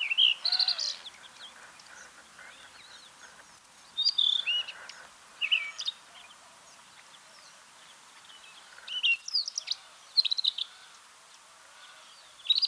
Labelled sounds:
Rufous-tailed Scrub Robin (Cercotrichas galactotes)
- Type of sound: song